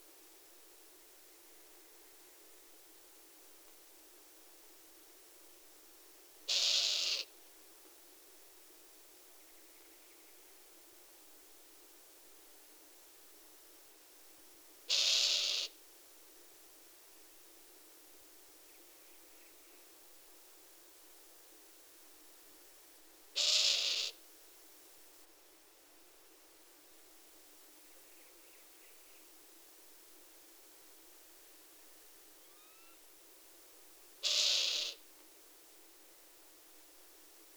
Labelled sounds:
Long-eared Owl (Asio otus)
- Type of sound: alarm call